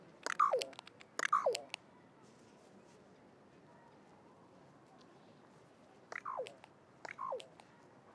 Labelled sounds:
Carrion Crow (Corvus corone)
- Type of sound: alarm call, clucking
- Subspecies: corone
- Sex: female
- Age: adult
- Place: Garden of the botanical school (near Paris), Arrondissement de Paris, Île-de-France, France
- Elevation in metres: 40
- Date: 2019-12-04 15:30
- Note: 2×2 clucking sounds made by Alice (adult female) whilst defending her territory with mate Bob against encroaching neighbours. Distance: <1m Equipment: Tascam DR-100mkIII + Sennheiser ME66/K6 + Rycote Super Softie Edits: none